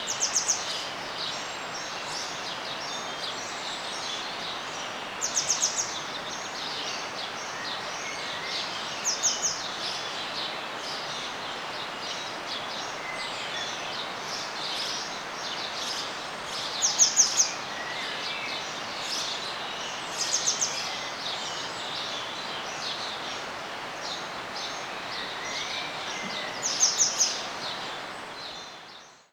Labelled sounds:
Grey Wagtail (Motacilla cinerea)
- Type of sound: song